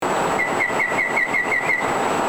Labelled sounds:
Golden Babbler (Cyanoderma chrysaeum)
- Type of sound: call
- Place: Pannandin, Putao, Kachin, Myanmar
- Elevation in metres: 950
- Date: 2009-03-04 09:00